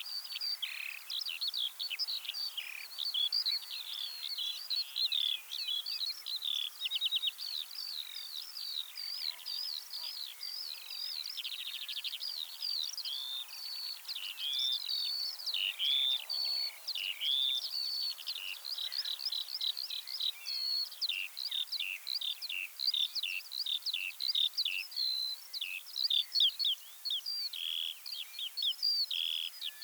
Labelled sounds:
Eurasian Skylark (Alauda arvensis)
- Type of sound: song